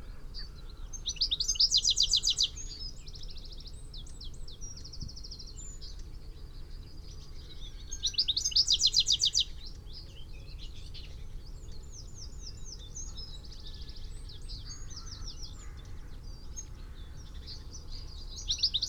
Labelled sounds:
European Goldfinch (Carduelis carduelis)